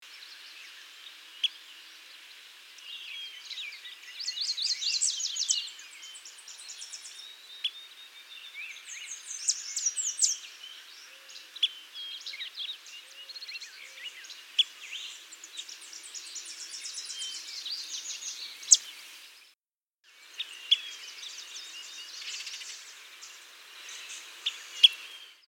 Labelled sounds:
Alder Flycatcher (Empidonax alnorum)
- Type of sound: call
- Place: United States Grey Cloud Dunes SNA, Washington, Minnesota, United States
- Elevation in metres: 220
- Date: 2013-05-25 8:00